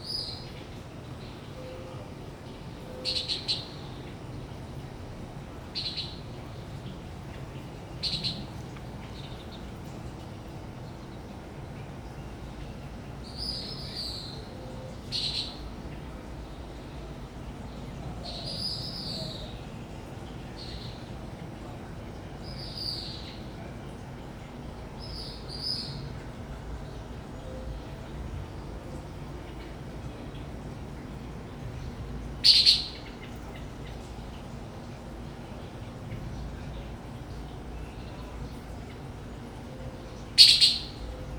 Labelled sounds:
Antillean Nighthawk (Chordeiles gundlachii)
- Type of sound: call